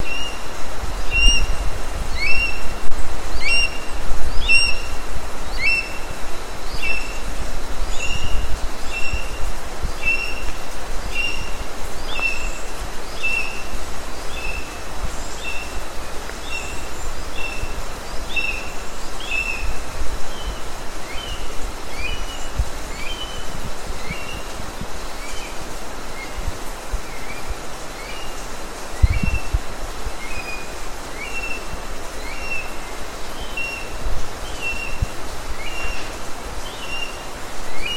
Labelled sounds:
Black Eagle (Ictinaetus malaiensis)
- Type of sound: call
- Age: adult, juvenile
- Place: Wuling Farm, Sheipa National Park, Taiwan
- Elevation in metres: 1700
- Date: 2019-09-06 10:30